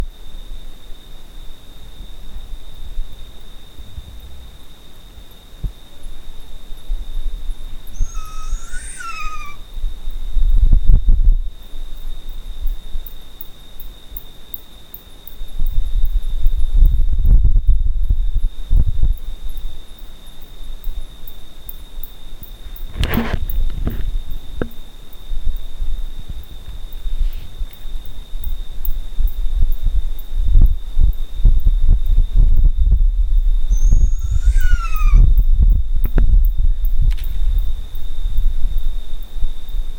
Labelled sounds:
Brown Fish Owl (Ketupa zeylonensis)
- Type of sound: call
- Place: Met shindi, Maharashtra, India
- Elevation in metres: 750
- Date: 2013-05-20 21:30
- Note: This ID of this recording has not yet been independently confirmed At the edge of semi-evergreen forest. It was calling continuously